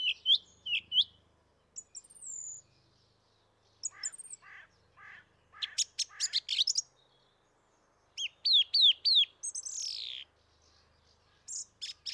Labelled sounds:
Song Thrush (Turdus philomelos)